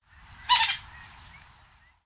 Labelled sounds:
Common Moorhen (Gallinula chloropus)
- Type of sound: call
- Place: Jahara pool reserve, Kuwait
- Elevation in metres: 0
- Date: 2008-04-08 07:00